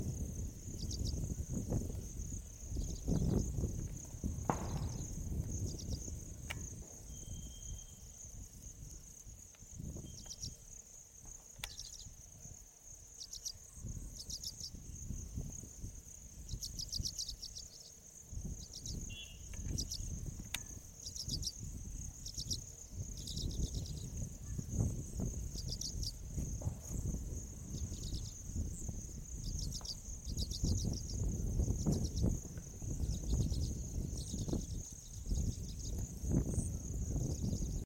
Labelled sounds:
Paddyfield Pipit (Anthus rufulus)
- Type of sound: call, song
- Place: Kelambakkam, Kanchipuram, Tamil Nadu, India
- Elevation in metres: 10
- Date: 2018-11-04 09:30